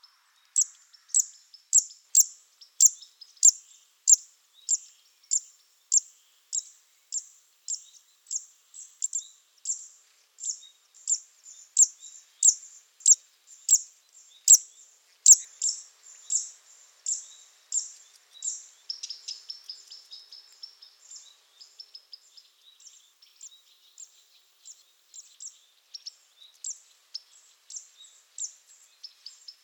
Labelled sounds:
Zitting Cisticola (Cisticola juncidis)